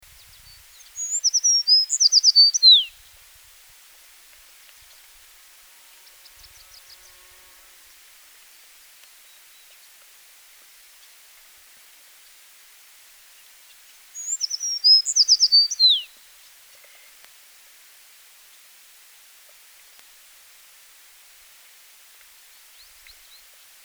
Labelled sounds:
American Tree Sparrow (Spizelloides arborea)
- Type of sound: song
- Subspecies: ochracea
- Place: Denali Highway MP13-41, Valdez-Cordova County (near Delta Junction), Alaska, United States
- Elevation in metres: 850
- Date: 2015-06-08 08:10